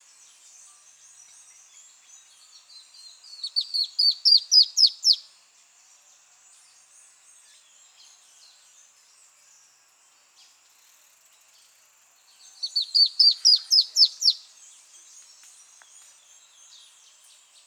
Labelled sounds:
Black-throated Antbird (Myrmophylax atrothorax)
- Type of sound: song
- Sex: female, male
- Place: Reserva Natural Playa Guio, San José del Guaviare, Guaviare, Colombia
- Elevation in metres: 180
- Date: 2013-07-02 09:35
- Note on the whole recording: ID accurancy: 100%. Habitat: Second growth lowland forest. Code: 1077. TASCAM DR 100 MKII with internal mic